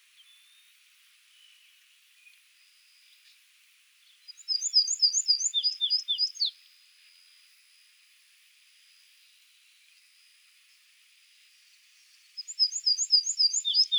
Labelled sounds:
Morelet's Seedeater (Sporophila morelleti)
- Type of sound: song